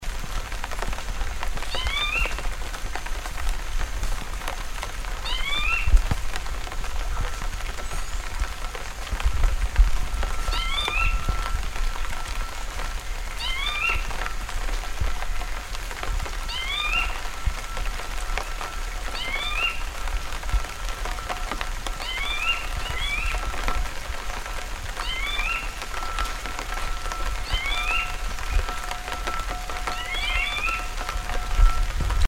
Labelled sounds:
Spectacled Thrush (Turdus nudigenis)
- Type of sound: song
- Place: San Jose de Guaviare - Departamento del Guaviare, Colombia
- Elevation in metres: 50
- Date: 2012-06-26 13:20